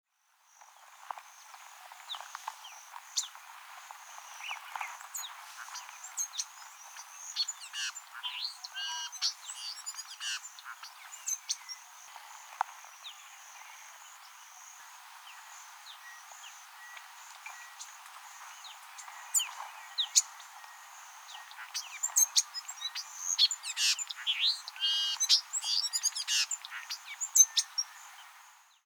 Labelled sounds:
Green-winged Pytilia (Pytilia melba)
- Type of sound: song
- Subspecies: belli
- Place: Gembe Foothills, Kenya
- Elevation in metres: 1400
- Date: 2017-03-26 15:00